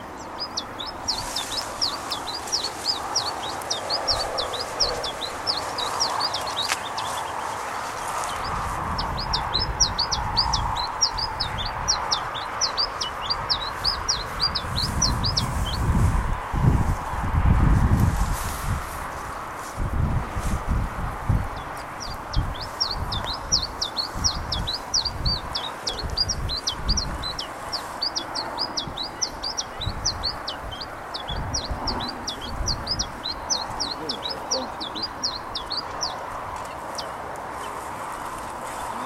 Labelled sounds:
Common Chiffchaff (Phylloscopus collybita)
- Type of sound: song
- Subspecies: tristis
- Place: Vic-la-Gardiole, Hérault, Languedoc-Roussillon Midi-Pyrénées, France
- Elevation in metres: 5
- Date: 2016-04-06 09:30
- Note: Not filtering or editing of the recording. Birds well seen singing in a relatively cold morning